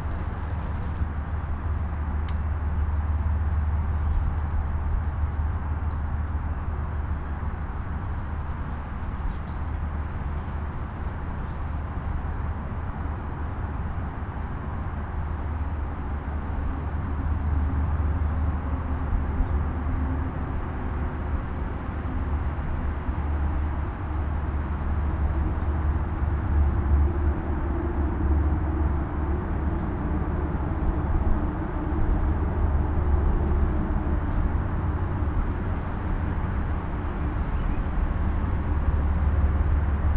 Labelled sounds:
Anaxipha exigua
- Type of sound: calling song